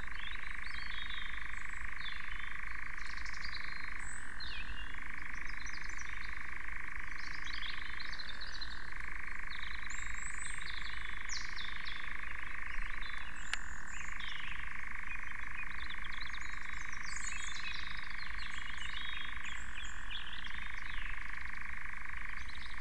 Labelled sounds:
European Nightjar (Caprimulgus europaeus)